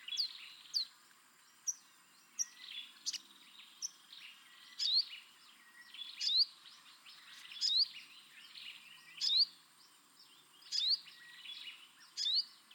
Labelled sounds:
Olive-backed Sunbird (Cinnyris jugularis)
- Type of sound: call